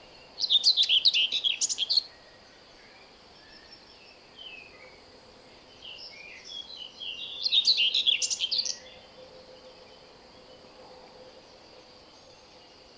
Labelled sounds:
Common Whitethroat (Curruca communis)